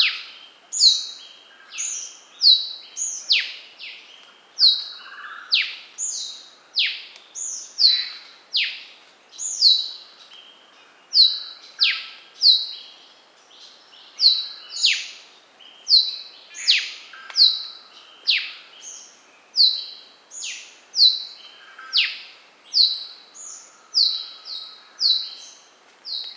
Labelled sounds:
Bornean Whistler (Pachycephala hypoxantha)
- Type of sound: song